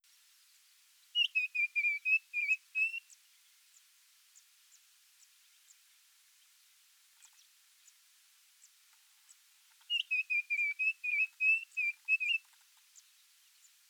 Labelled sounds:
Red-winged Lark (Mirafra hypermetra)
- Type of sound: song
- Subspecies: hypermetra
- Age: adult
- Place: Samburu National Reserve, Samburu County, Kenya
- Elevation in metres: 850
- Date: 2018-12-13 16:47
- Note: Bird calling from thorn scrub, about 2 metres high. Recording extracted from camera video. Amplified and high pass filters applied to reduce camera noise using Audacity